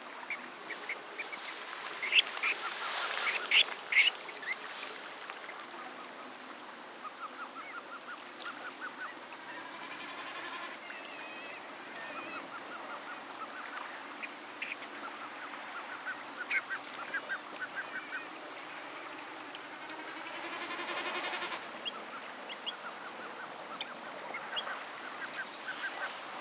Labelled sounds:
Purple Sandpiper (Calidris maritima)